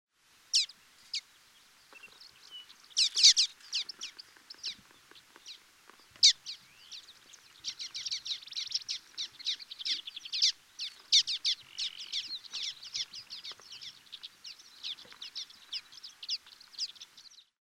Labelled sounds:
Common Waxbill (Estrilda astrild)
- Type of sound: call
- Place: Karoopoort, R355, Western Cape, South Africa
- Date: 2017-09-18 08:00